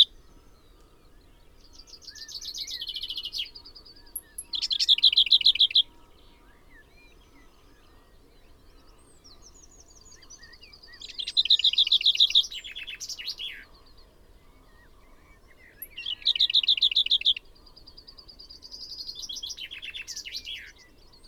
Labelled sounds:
Lesser Whitethroat (Curruca curruca)
- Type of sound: song